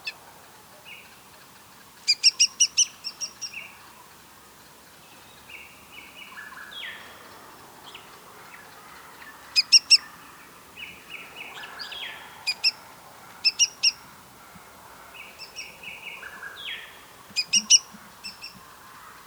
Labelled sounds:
Black-headed Honeyeater (Melithreptus affinis)
- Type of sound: call